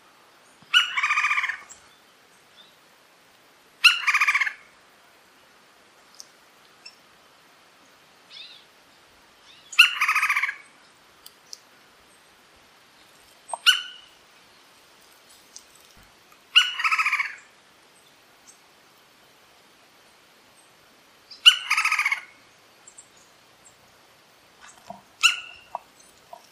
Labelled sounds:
Lineated Woodpecker (Dryocopus lineatus)
- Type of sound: call, song
- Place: Urupema. Pousada Rio dos Touros, Santa Catarina, Brazil
- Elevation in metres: 1400
- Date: 2022-05-12 13:30